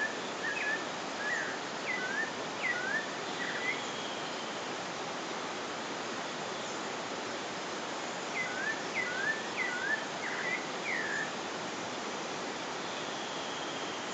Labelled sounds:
White-necked Thrush (Turdus albicollis)
- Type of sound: song